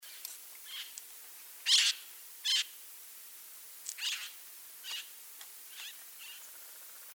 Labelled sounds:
Plum-crowned Parrot (Pionus tumultuosus)
- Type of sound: flight call
- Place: Sacramento, on road La Paz - Coroico (La Paz), Bolivia
- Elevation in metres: 2200
- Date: 2001-09-17 15:30